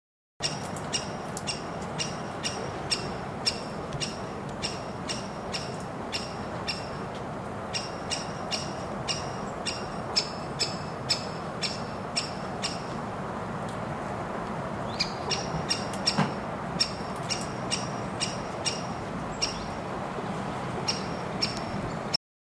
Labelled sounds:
Great Spotted Woodpecker (Dendrocopos major)
- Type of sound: call
- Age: juvenile
- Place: Saarpfalz-Kreis (near Sankt Ingbert), Saarland, Germany
- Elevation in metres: 280
- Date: 2021-08-06 8:40
- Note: utters Kix calls on top of dead spruce